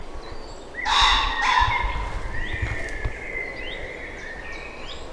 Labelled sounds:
Common Pheasant (Phasianus colchicus)
- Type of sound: call
- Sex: male
- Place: Broadland, Norfolk, England, United Kingdom
- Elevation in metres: 0
- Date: 2017-04-17 07:30